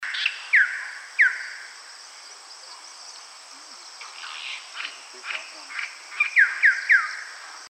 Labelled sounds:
Pied Cuckooshrike (Coracina bicolor)
- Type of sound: flight call
- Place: Toraut, Sulawesi, Indonesia
- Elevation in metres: 240
- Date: 2014-08-19 10:19